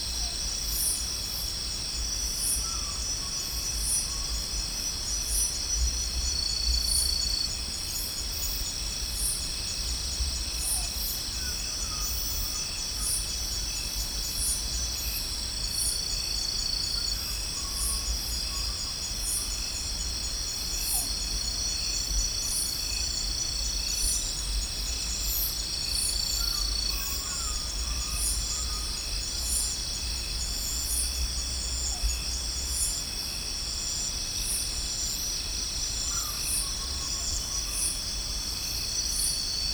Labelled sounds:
Oriental Bay Owl (Phodilus badius)
- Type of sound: song